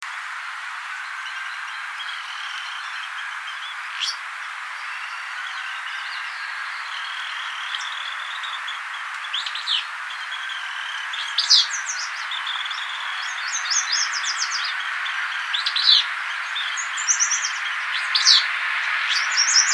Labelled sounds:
Willow Flycatcher (Empidonax traillii)
- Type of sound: call, song
- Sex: male
- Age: adult
- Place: Vanport Wetlands, North Porthland, Multnomah County, Oregon, United States
- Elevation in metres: 0
- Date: 2019-06-02 11:42